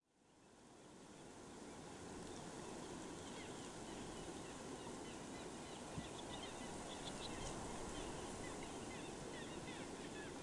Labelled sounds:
Little Gull (Hydrocoloeus minutus)
- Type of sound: call, flight call
- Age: adult
- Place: Robertsfors Ö, Robertsfors Municipality, Västerbottens län, Sweden
- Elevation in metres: 0
- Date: 2022-07-10 01:00